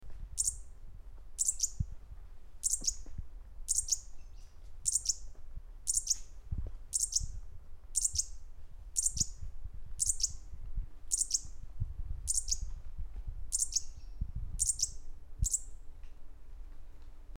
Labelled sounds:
Lesser Violetear (Colibri cyanotus)
- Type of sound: song
- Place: Sierra Nevada de Santa Marta, Magdalena, Colombia
- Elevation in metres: 1500
- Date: 2008-01-30 11:15